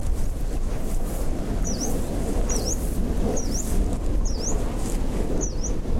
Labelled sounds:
Yellow-browed Warbler (Phylloscopus inornatus)
- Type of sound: call
- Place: Aurich (near Osteel), Lower Saxony, Germany
- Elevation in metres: 0
- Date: 2013-09-26 08:30